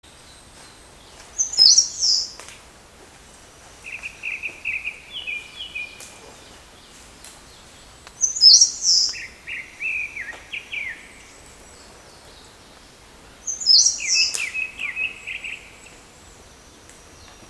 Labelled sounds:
Eastern Crowned Warbler (Phylloscopus coronatus)
- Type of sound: call-song
- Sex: male
- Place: Linevichi, gorod Ussuriysk, Primorskiy kray, Russian Federation
- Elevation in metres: 120
- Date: 2015-06-20 08:00